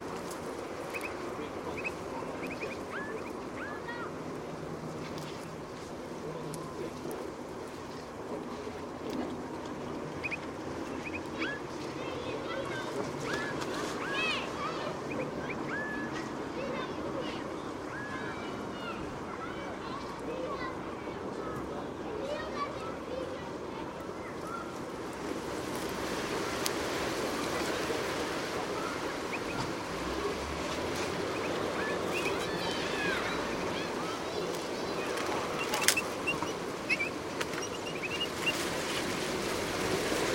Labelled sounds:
Pine Grosbeak (Pinicola enucleator)
- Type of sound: call
- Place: Salem, Salem, Stockholm County, Sweden
- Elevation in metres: 35
- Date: 2012-11-12 09:00
- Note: Noisy environment, birds feeding on berries at shopping mall, school in background